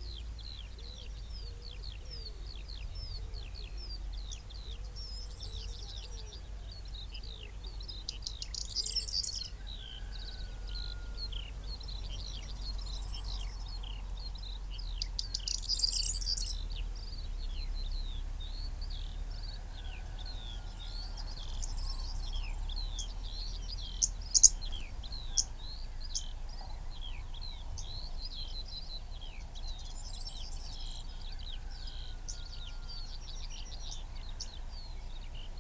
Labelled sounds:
Corn Bunting (Emberiza calandra)